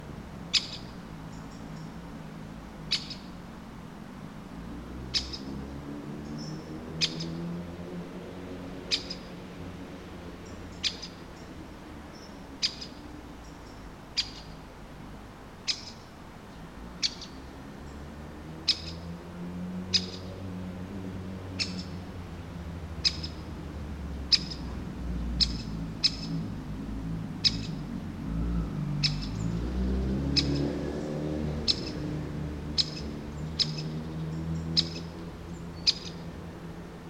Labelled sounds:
Great Spotted Woodpecker (Dendrocopos major)
- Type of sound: call
- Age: adult
- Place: Great Britain (near Wallington), Greater London, England, United Kingdom
- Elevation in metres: 80
- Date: 2020-09-24 07:35
- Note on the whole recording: Unmodified. Recorded early morning near an old nest site, using Tascam DR-05x recorder and a Depusheng Shotgun Microphone